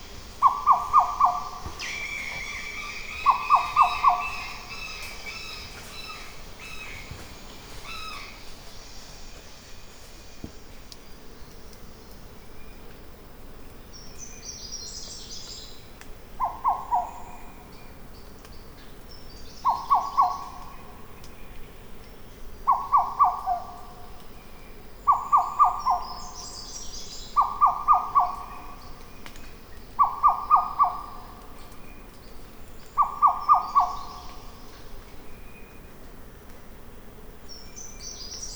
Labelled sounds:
Madagascar Cuckoo (Cuculus rochii)
- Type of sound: song